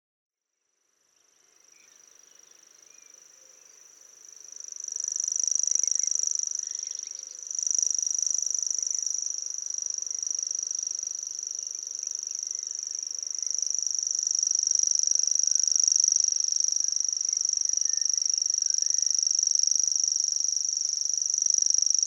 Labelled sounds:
Common Grasshopper Warbler (Locustella naevia)
- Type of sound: song
- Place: Boortmeerbeek, Vlaams-Brabant, Vlaanderen, Belgium
- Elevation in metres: 10
- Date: 2017-07-16 6:30